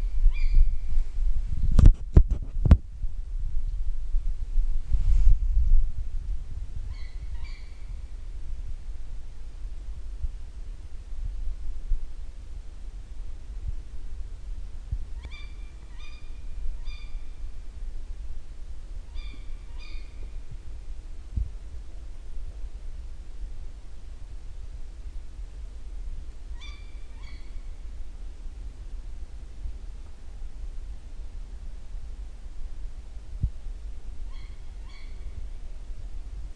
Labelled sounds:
Tawny Owl (Strix aluco)
- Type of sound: call